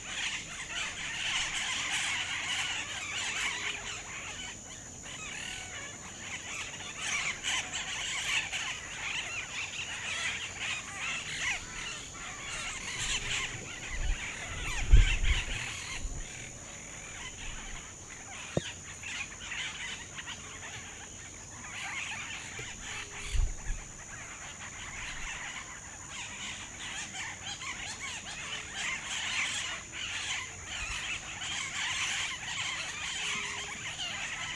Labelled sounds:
Blue-crowned Parakeet (Thectocercus acuticaudatus)
- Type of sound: begging call, flight call, song
- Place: Carlos Pellegrini, Corrientes, Argentina
- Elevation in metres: 70
- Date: 2017-03-31 10:30